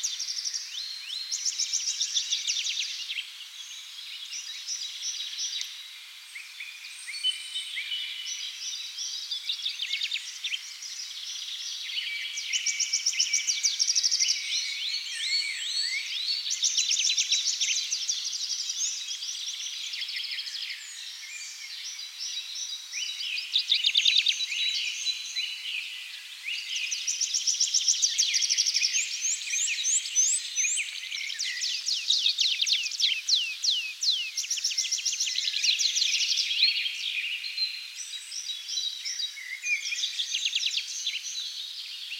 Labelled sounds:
Tree Pipit (Anthus trivialis)
- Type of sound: song